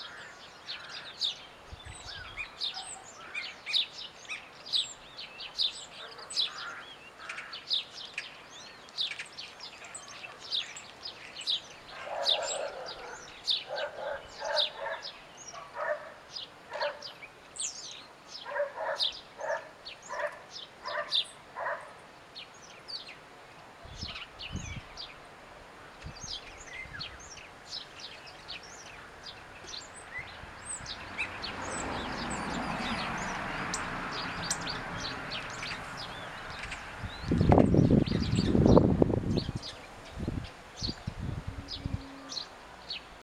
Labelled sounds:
Common Starling (Sturnus vulgaris)
- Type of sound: song